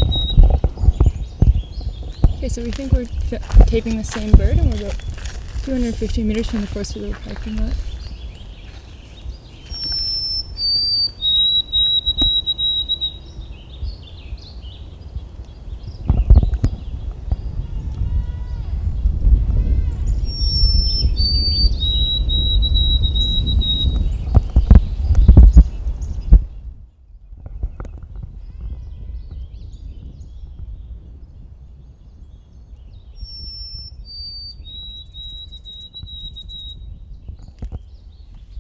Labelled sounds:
White-throated Sparrow (Zonotrichia albicollis)